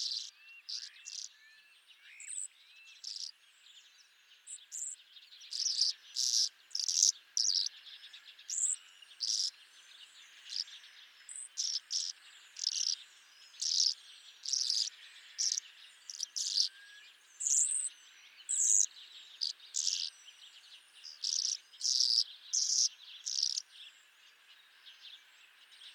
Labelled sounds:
Clay-colored Sparrow (Spizella pallida)
- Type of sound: subsong